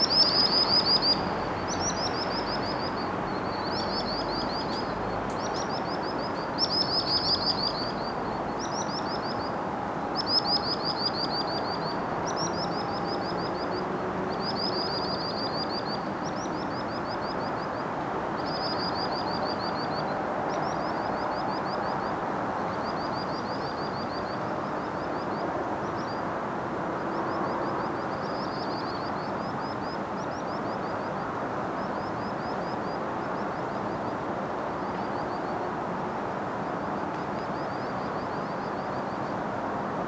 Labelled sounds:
Common Sandpiper (Actitis hypoleucos)
- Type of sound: nocturnal flight call